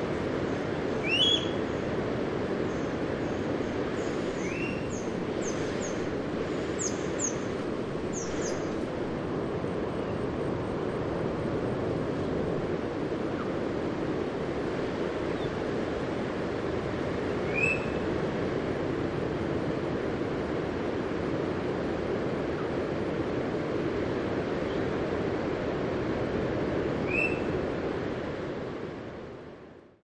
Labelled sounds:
Samoan Starling (Aplonis atrifusca)
- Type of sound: song